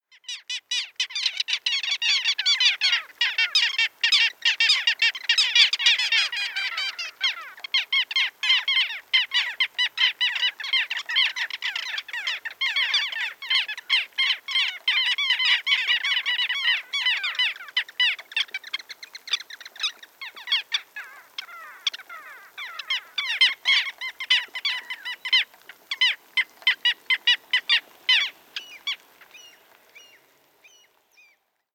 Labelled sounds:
Little Gull (Hydrocoloeus minutus)
- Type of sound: call, song
- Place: Järpen, Åre Municipality, Jämtlands län, Sweden
- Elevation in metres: 320
- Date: 2015-05-17 16:30